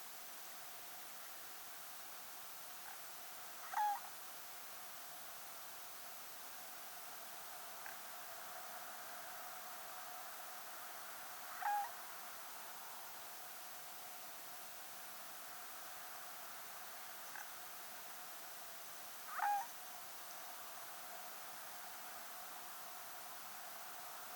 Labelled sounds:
Mute Swan (Cygnus olor)
- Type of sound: call
- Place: Tacumshin Lake (East End), County Wexford, Ireland
- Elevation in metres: 0
- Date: 2024-01-13 18:30
- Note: Low chatting calls